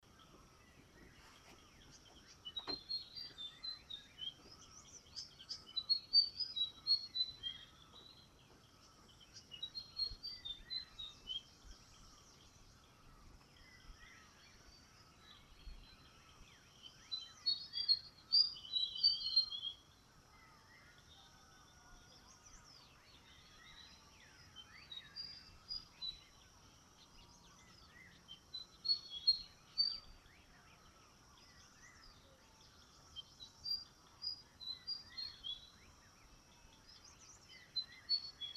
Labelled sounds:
White-throated Fantail (Rhipidura albicollis)
- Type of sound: call, song
- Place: Kechuperi, West Sikkim, Sikkim, India
- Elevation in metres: 1800
- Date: 2017-06-11 05:03